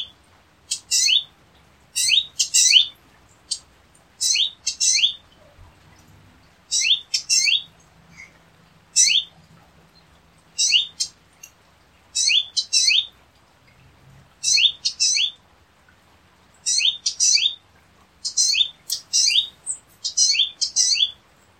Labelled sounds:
Collared Sunbird (Hedydipna collaris)
- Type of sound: call